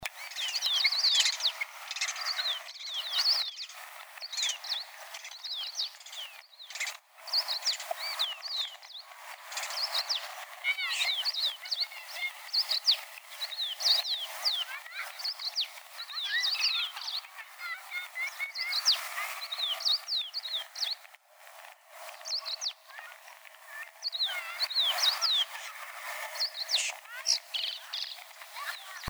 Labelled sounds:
Reichenow's Seedeater (Crithagra reichenowi)
- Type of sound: song
- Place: Karatu, Manyara, Tanzania
- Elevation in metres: 1500
- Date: 2011-11-12 16:55